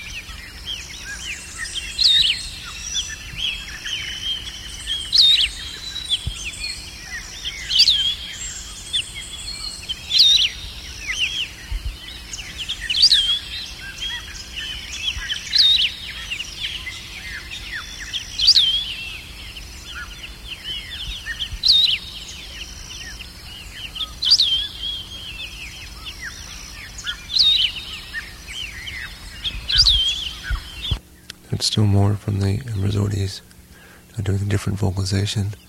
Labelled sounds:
Wedge-tailed Grass Finch (Emberizoides herbicola)
- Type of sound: song